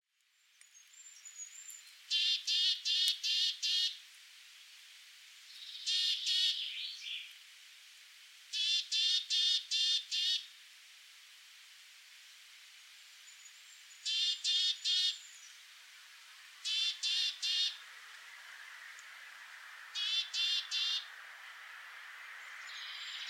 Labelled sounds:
Willow Tit (Poecile montanus)
- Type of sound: alarm call
- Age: adult
- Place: Stolowe Mts. NP (near Kudowa-Zdrój), Kłodzko County, Lower Silesian Voivodeship, Poland
- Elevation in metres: 750
- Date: 2023-06-03 19:45
- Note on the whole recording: the edge between beech forest and meadow